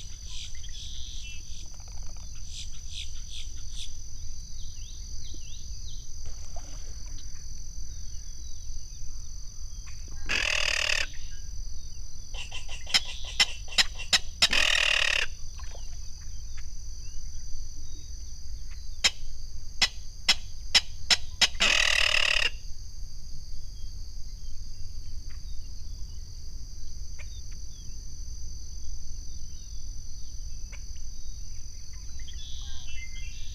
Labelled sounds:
King Rail (Rallus elegans)
- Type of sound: call